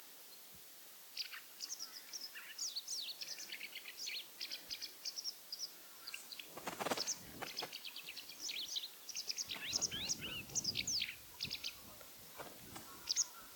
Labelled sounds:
White Wagtail (Motacilla alba)
- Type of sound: call, song
- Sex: male
- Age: adult
- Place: Fjerritslev, Jammerbugt Municipality, North Denmark Region, Denmark
- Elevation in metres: 0
- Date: 2021-04-20 16:00